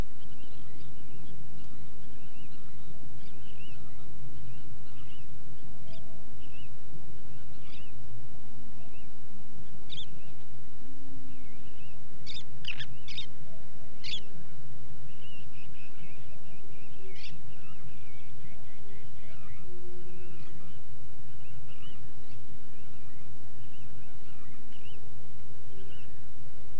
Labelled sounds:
Roseate Tern (Sterna dougallii)
- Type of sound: flight call
- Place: Carne, Wexford, County Wexford, Ireland
- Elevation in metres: 0
- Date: 2022-07-09 07:00